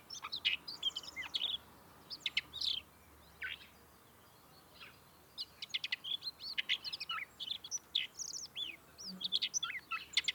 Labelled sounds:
Alpine Accentor (Prunella collaris)
- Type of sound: subsong